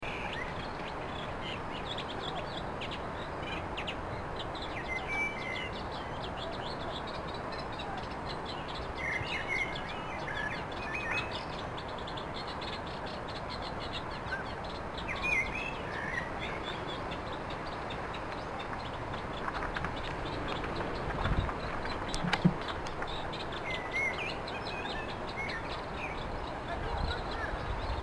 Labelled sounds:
Eurasian Reed Warbler (Acrocephalus scirpaceus)
- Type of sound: song
- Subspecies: scirpaceus
- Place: Walthamstow Reservoirs, London, United Kingdom
- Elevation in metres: 10
- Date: 2018-04-29 15:00
- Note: The bird making this call was concealed in brambles. There seems to be a bit of starling-like mimicry in the call